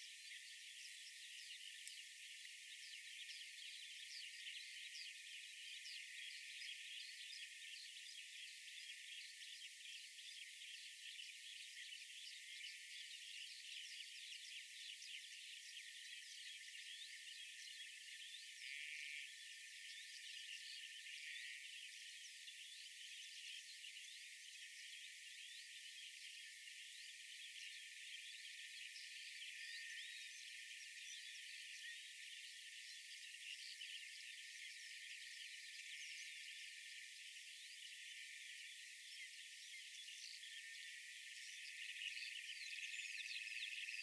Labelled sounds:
Oriental Skylark (Alauda gulgula)
- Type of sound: song